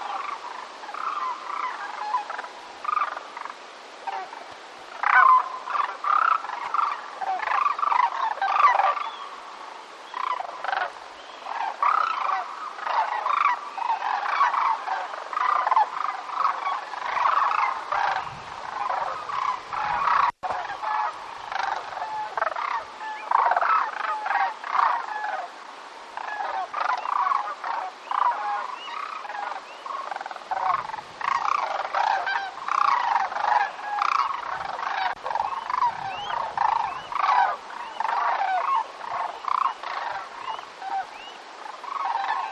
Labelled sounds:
Sandhill Crane (Antigone canadensis)
- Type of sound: call